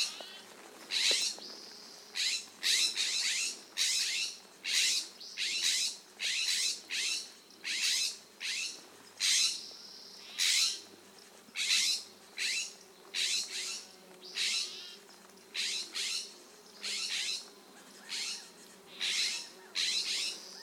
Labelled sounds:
California Scrub Jay (Aphelocoma californica)
- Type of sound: call